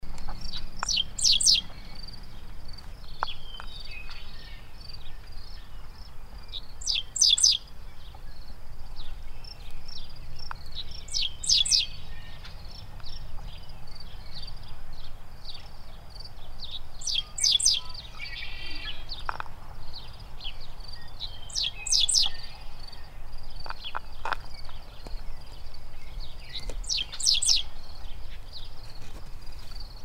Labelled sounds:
Dickcissel (Spiza americana)
- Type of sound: song
- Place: CR 358 E of La Veta, Huerfano County, Colorado, United States
- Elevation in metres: 2100
- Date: 2015-06-16 08:14
- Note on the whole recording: Natural song from bird ~20m distant singing atop some roadside pines on rural county road adjacent to a farm field